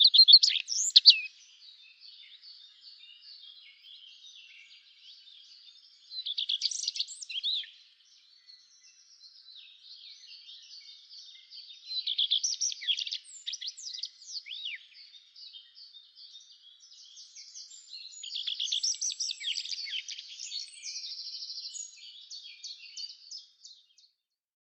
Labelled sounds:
Common Redstart (Phoenicurus phoenicurus)
- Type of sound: call